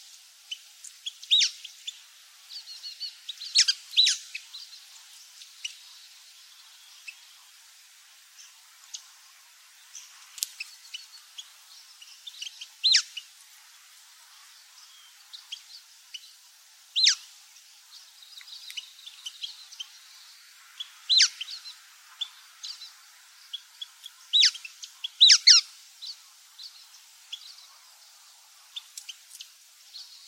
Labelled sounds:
Brown-headed Nuthatch (Sitta pusilla)
- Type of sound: call